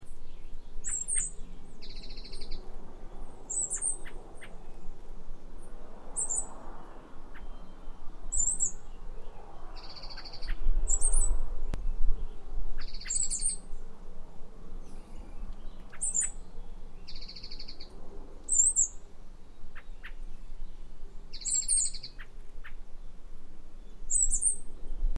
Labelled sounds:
Wrenthrush (Zeledonia coronata)
- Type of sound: call
- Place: Cerro Santiago, Panama
- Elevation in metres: 1700
- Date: 2010-04-17 11:00